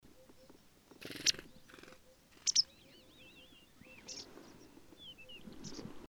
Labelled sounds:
White Wagtail (Motacilla alba)
- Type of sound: call
- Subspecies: baicalensis
- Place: Telmen Nuur, Mongolia
- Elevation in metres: 2170
- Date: 2013-05-26 08:00